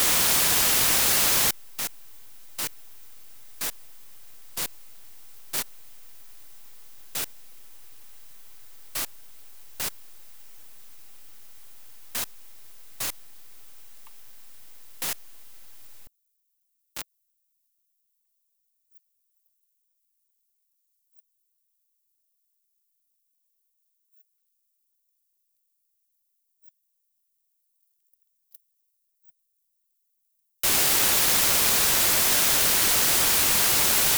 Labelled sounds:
Raymond's Bush-cricket (Yersinella raymondii)
- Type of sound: calling song